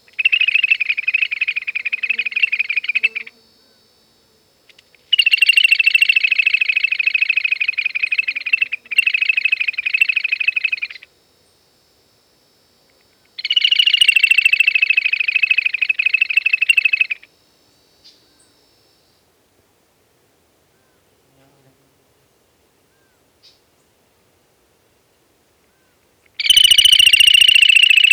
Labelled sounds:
Russet-crowned Crake (Rufirallus viridis)
- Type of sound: song